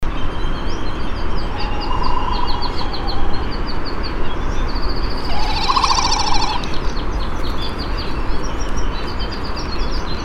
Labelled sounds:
Great Frigatebird (Fregata minor)
- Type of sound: call, flight call
- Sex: female, male
- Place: Sand Island Midway Atoll, United States
- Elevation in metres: 10
- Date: 2012-03-15 13:15
- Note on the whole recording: Great frigate bird soundscape ... parabolic ... very windy ... females sort of whinny